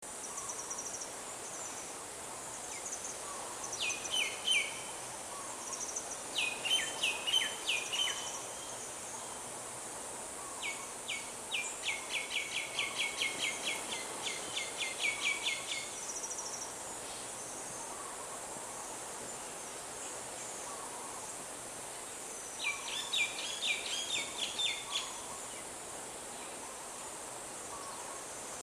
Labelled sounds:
Common Myna (Acridotheres tristis)
- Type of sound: song
- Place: Baie Beau Vallon, Mahe, Seychelles
- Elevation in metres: 5
- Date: 2012-04-22
- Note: Garden area near beach